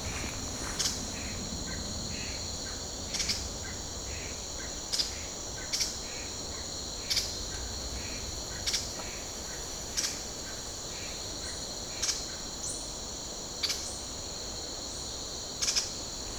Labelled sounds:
Cinnamon-rumped Foliage-gleaner (Philydor pyrrhodes)
- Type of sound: call
- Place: Avila (Cab. en Huiruno) (near Ávila), Cantón de Loreto, Orellana, Ecuador
- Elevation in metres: 750
- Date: 2023-02-22 10:00